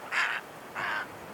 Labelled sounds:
Little Egret (Egretta garzetta)
- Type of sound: flight call
- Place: Arrondissement de Cherbourg (near Vicq-sur-Mer), Manche, Normandy, France
- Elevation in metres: 0
- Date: 2022-10-17 14:30